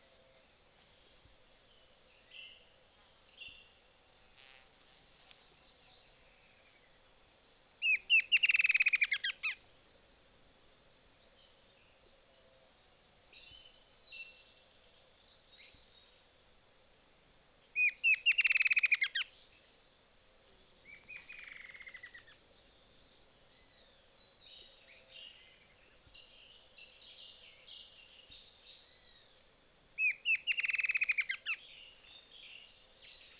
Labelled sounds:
Rufous-margined Antwren (Herpsilochmus rufimarginatus)
- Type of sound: song